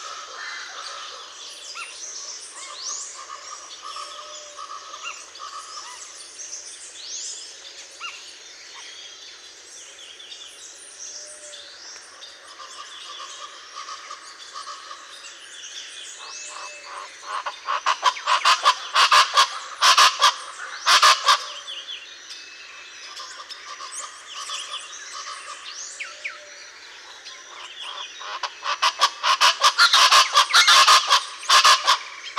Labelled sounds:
Little Chachalaca (Ortalis motmot)
- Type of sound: song